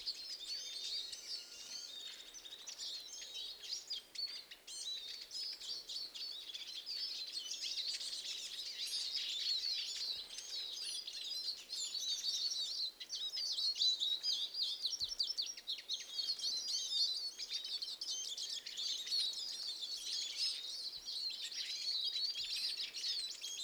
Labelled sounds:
Eurasian Siskin (Spinus spinus)